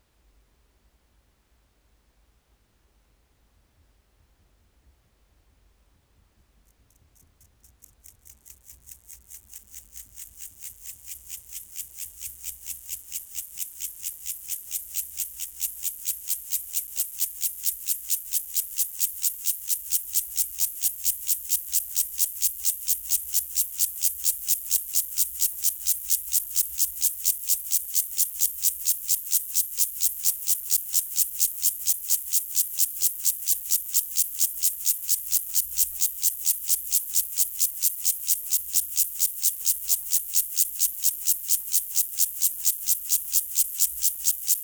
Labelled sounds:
Gomphocerus sibiricus